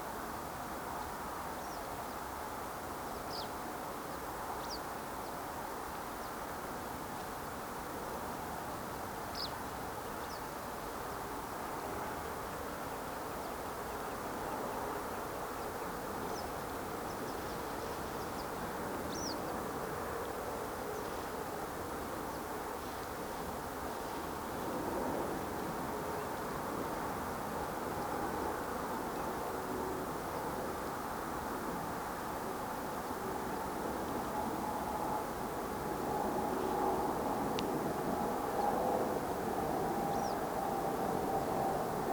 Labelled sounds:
Tawny Pipit (Anthus campestris)
- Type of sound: flight call